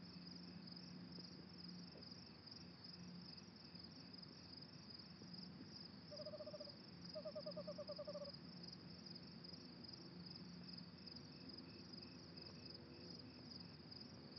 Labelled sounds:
Western Screech Owl (Megascops kennicottii)
- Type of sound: song